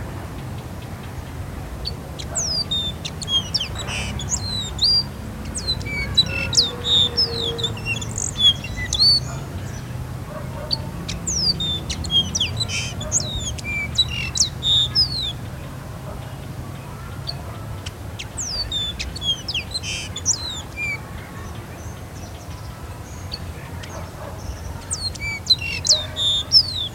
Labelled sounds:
Greyish Baywing (Agelaioides badius)
- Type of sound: song